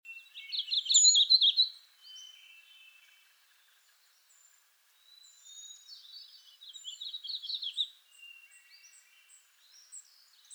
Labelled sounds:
Brown Creeper (Certhia americana)
- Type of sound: call
- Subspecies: albescens
- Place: West Turkey Creek, Chiricahua Mtns, Cochise County, Arizona, United States
- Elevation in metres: 1900
- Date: 2020-07-01 08:48
- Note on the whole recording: two slightly different call types; not seen; interval shortened at 1:05; [extracted from Painted Whitestart recording;]